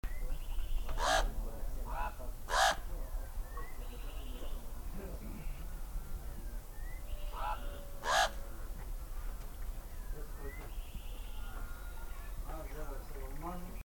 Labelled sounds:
White-necked Raven (Corvus albicollis)
- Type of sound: call
- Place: Burera, North, Rwanda
- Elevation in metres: 2000
- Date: 2013-11-09 14:22
- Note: Bird at the roof of Virunga Lodge